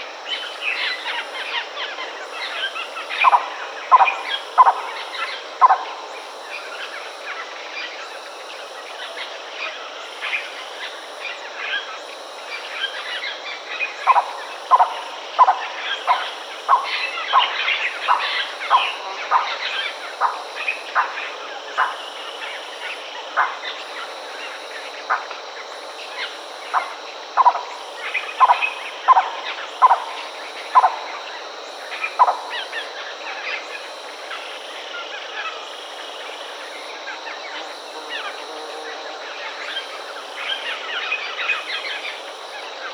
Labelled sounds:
Blue-bearded Bee-eater (Nyctyornis athertoni)
- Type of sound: call